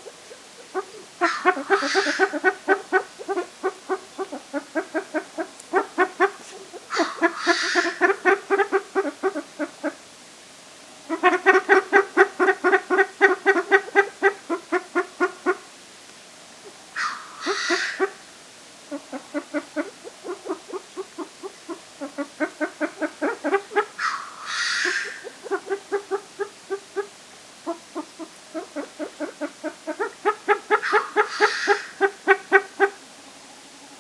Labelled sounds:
Black Grouse (Lyrurus tetrix)
- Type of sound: song